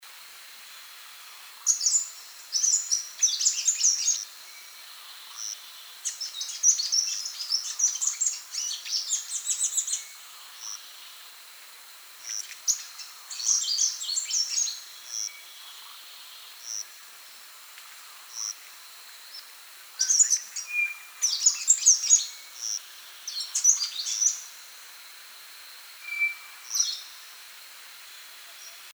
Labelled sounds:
Regal Sunbird (Cinnyris regius)
- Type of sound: call, song
- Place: Echuya Central Forest Reserve, Kabale, Western Region, Uganda
- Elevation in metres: 2400
- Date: 2015-02-25 10:05